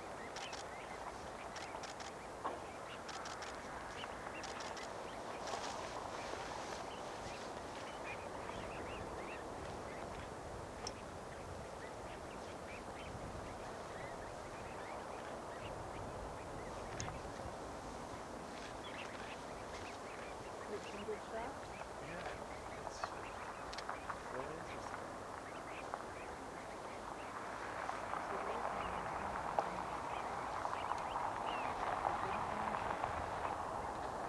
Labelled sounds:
Dunlin (Calidris alpina)